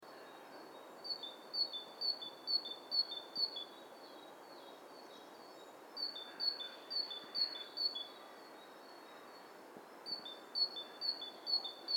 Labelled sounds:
Great Tit (Parus major)
- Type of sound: song
- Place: Auwald Bregenzerach, Bregenz, Vorarlberg, Austria
- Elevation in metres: 400
- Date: 2020-02-16